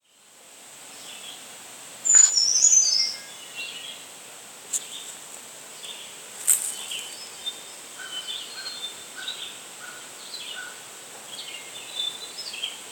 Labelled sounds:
Brown Creeper (Certhia americana)
- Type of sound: song
- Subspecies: americana
- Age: adult
- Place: Boisé Sara, Sherbrooke, Quebec, Canada
- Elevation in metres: 260
- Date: 2022-06-08 15:30
- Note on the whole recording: Natural vocalizations Recorded using Motorola Edge 5G with Dolby On app; edited with Audacity: high-pass filter